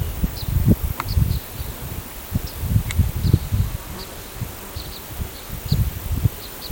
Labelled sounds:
Red Crossbill (Loxia curvirostra)
- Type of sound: flight call
- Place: Natturi, Vihula Parish, Lääne-Viru maakond, Estonia
- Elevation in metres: 10
- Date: 2017-08-12 10:00
- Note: Very poor recording of a probable F-type bird which is a rare call-type here